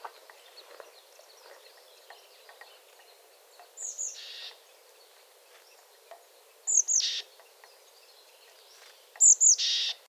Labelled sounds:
Mexican Chickadee (Poecile sclateri)
- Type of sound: call